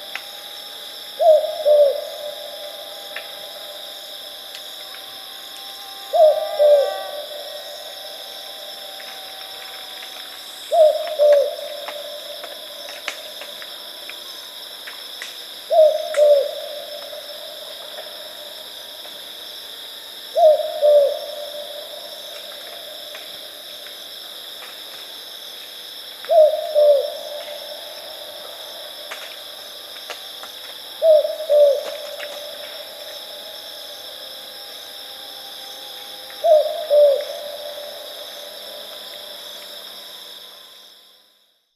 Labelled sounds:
Australian Boobook (Ninox boobook)
- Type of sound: song